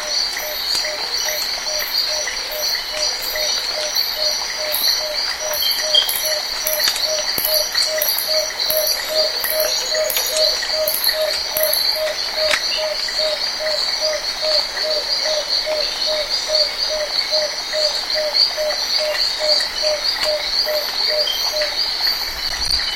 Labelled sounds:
Tawny-bellied Screech Owl (Megascops watsonii)
- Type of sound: song